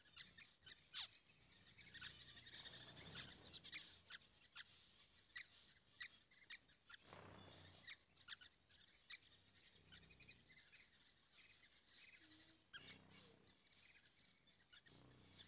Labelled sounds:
Painted Finch (Emblema pictum)